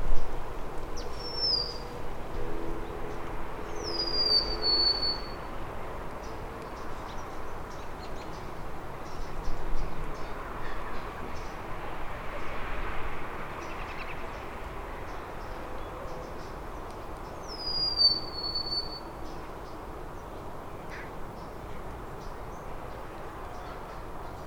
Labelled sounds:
Golden-crowned Sparrow (Zonotrichia atricapilla)
- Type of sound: song